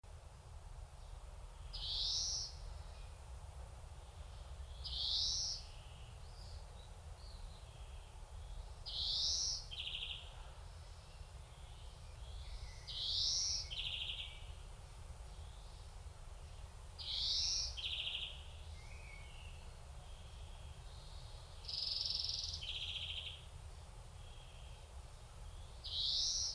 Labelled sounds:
European Greenfinch (Chloris chloris)
- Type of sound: song
- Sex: male
- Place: Córdoba, Córdoba, Andalucía, Spain
- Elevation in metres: 110
- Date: 2019-06-02
- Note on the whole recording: Cantando en la antena de mi azotea. Cerca de mi casa hay una gran zona ajardinada